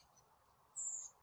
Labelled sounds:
Redwing (Turdus iliacus)
- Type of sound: flight call
- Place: Kupina, Općina Oprisavci, Brodsko-posavska županija, Croatia
- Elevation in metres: 80
- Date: 2020-12-08 12:30